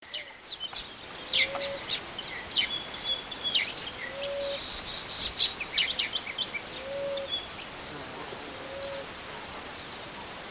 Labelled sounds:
Namaqua Dove (Oena capensis)
- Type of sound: call
- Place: Graaff-Reinet, Western District, Eastern Cape, South Africa
- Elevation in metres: 650
- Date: 2018-10-15 09:30